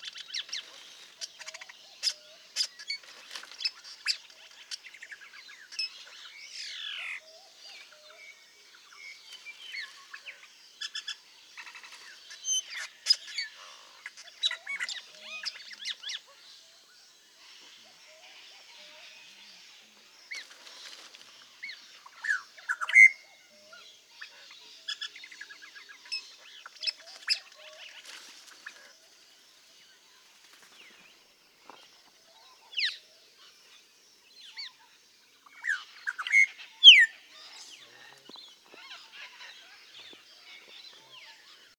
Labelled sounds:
Australasian Figbird (Sphecotheres vieilloti)
- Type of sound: call